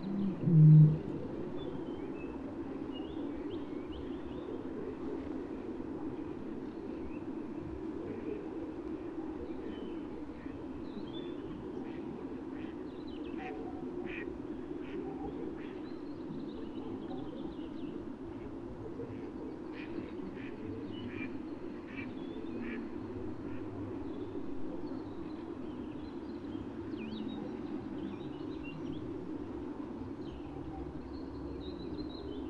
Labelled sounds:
Eurasian Bittern (Botaurus stellaris)
- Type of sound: song